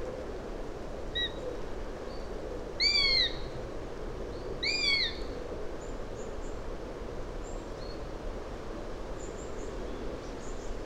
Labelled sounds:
Eurasian Sparrowhawk (Accipiter nisus)
- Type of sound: begging call